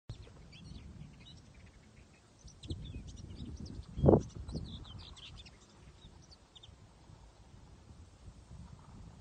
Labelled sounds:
Red-backed Shrike (Lanius collurio)
- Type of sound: song
- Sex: male
- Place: Strängnäs Municipality, Södermanlands län, Sweden
- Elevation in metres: 10
- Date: 2018-07-21 15:00